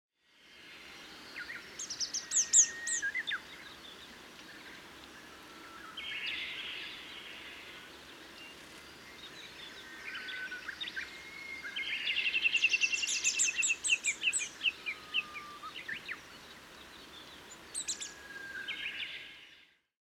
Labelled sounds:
Olive-backed Pipit (Anthus hodgsoni)